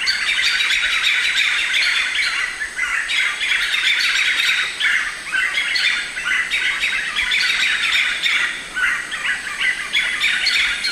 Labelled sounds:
White-fronted Nunbird (Monasa morphoeus)
- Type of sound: song